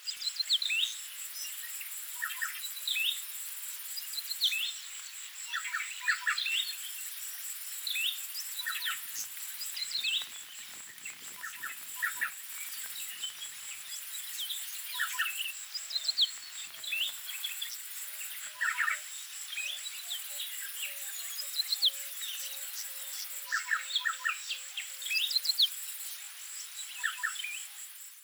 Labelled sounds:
Singing Cisticola (Cisticola cantans)
- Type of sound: song
- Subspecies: swanzii
- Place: Kati, Koulikoro, Mali
- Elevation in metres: 550
- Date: 2018-10-28 10:30